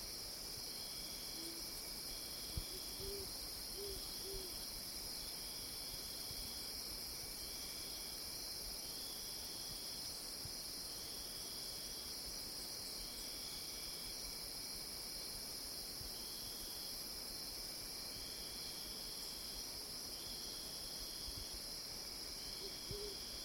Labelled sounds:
Great Horned Owl (Bubo virginianus)
- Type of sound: song